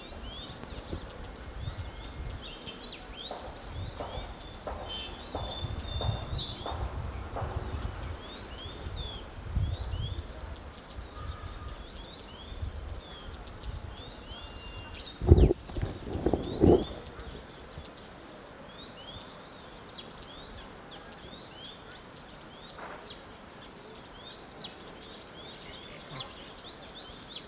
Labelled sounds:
Fire-breasted Flowerpecker (Dicaeum ignipectus)
- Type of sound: song
- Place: Sarahan, Shimla, Himachal Pradesh, India
- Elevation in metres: 2300
- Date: 2017-05-27 11:40
- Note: Another recording of the same fire-breasted flower pecker individual as XC372780